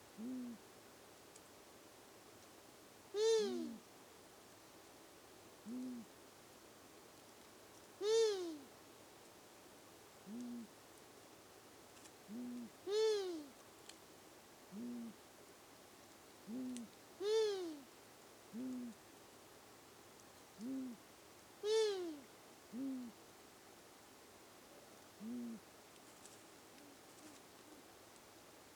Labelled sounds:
Long-eared Owl (Asio otus)
- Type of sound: song